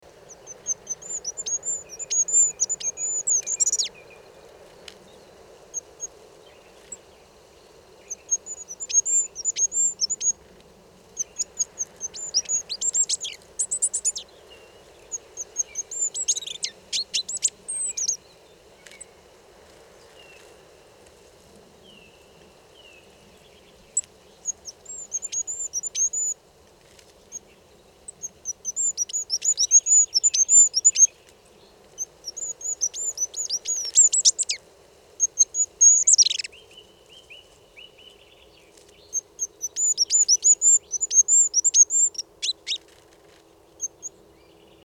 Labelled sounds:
Goldcrest (Regulus regulus)
- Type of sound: song
- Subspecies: regulus
- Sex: male
- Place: Forêt Domaniale des Trois Pignons (near Arbonne-la-Forêt), Seine-et-Marne, Île-de-France, France
- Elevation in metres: 70
- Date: 2016-03-22 12:30
- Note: Classical song and subsong with mimicries